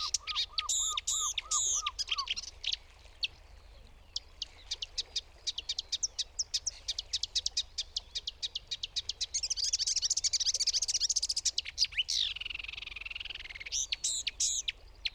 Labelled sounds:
Marsh Warbler (Acrocephalus palustris)
- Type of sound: song